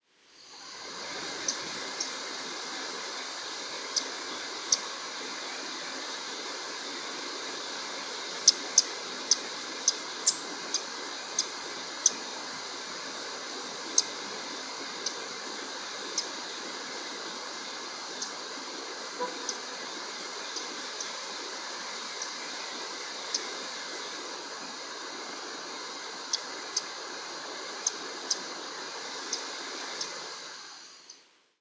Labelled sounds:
Pale-billed Flowerpecker (Dicaeum erythrorhynchos)
- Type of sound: call
- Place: Keezhanthoor, Idukki, Kerala, India
- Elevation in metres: 600
- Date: 2022-07-24 10:00